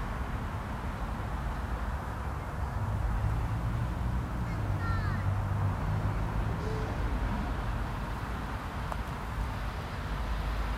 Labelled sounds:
Long-eared Owl (Asio otus)
- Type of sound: song